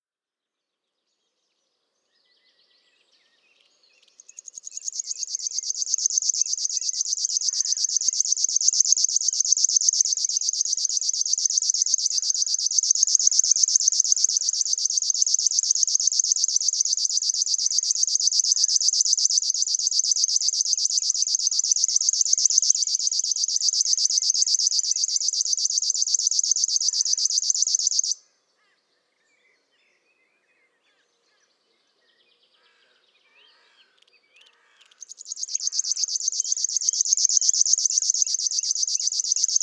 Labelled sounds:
River Warbler (Locustella fluviatilis)
- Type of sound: song
- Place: Koewacht, Terneuzen, Zeeland, Netherlands
- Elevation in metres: 0
- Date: 2021-06-09 06:34